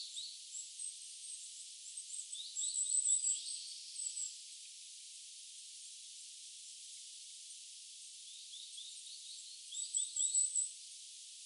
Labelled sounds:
Goldcrest (Regulus regulus)
- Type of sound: call